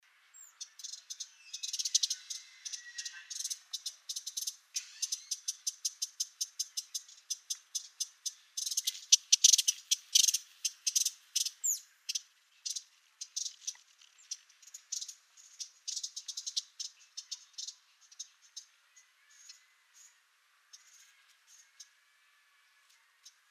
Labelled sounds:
Broad-billed Hummingbird (Cynanthus latirostris)
- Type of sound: call
- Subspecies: magicus
- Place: Alamos, Sonora, Mexico
- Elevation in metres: 300
- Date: 2014-12-22 11:48